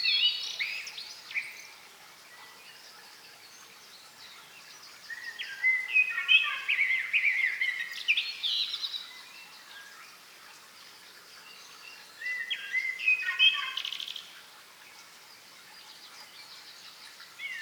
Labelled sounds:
Common Blackbird (Turdus merula)
- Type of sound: song